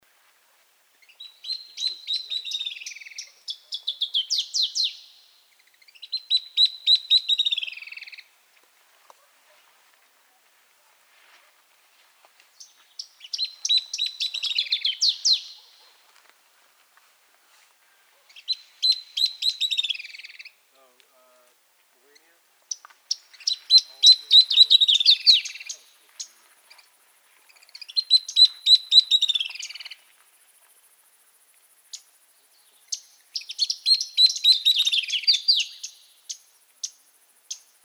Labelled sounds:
Line-cheeked Spinetail (Cranioleuca antisiensis)
- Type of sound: song
- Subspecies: baroni
- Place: N of San Marcos, Cajamarca, Peru
- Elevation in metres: 3500
- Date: 2013-06-13 08:30
- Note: Short song in response to playback from a pair (same as in XC139668) in short (3-6m) semi-humid temperate shrub-woodland in a shaded valley. Birds here were bright rufous on crown and wings, whitish face, breast, smallish size